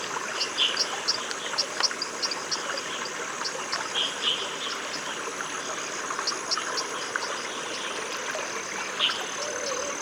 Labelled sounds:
Plain Prinia (Prinia inornata)
- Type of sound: call
- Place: Jiji Wuchang Temple, Taiwan
- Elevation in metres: 240
- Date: 2020-10-22 07:30